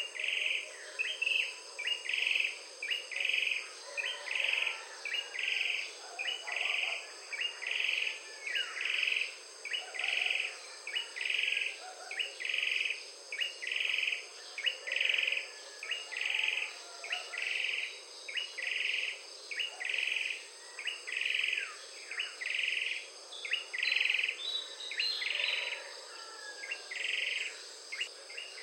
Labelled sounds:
Grey-backed Tailorbird (Orthotomus derbianus)
- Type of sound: song